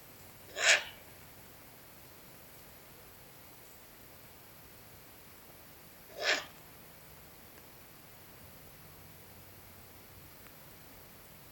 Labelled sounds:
Ural Owl (Strix uralensis)
- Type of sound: call
- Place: Forest in Tome Parish, Ogre Municipality, Latvia
- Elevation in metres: 50
- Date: 2022-05-03 23:30